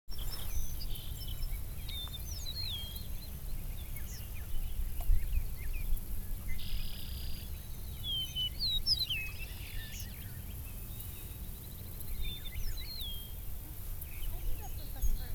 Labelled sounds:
Eastern Meadowlark (Sturnella magna)
- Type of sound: song
- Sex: male
- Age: adult
- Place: Rectortown, Fauquier County, Virginia, United States
- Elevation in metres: 170
- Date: 2023-05-04 10:22